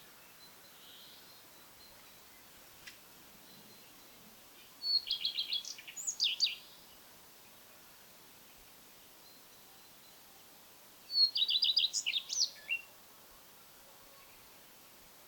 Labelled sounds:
Common Redstart (Phoenicurus phoenicurus)
- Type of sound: song